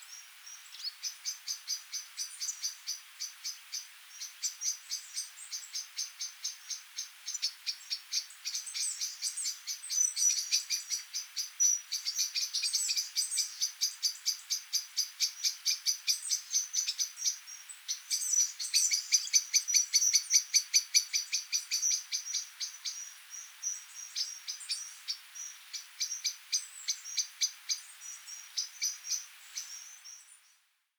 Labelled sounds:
Common Blackbird (Turdus merula)
- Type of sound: alarm call